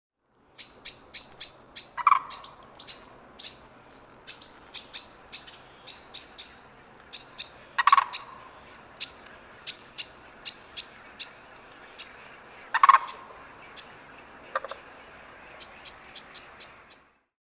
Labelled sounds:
Sandhill Crane (Antigone canadensis)
- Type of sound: flight call
- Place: Duncan Birding Trail, Greenlee County, Arizona, United States
- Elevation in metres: 1100
- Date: 2017-12-23 09:38
- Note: six in flight